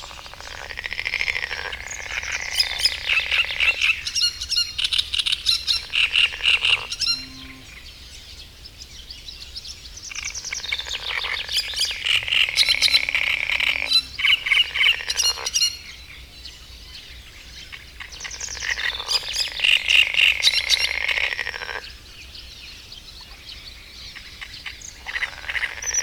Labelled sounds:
Marsh Frog (Pelophylax ridibundus)
- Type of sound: advertisement call